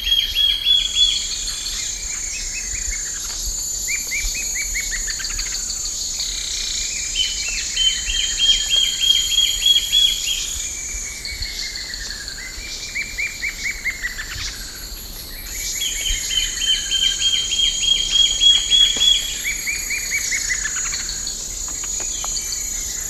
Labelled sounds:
Rufous-breasted Leaftosser (Sclerurus scansor)
- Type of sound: song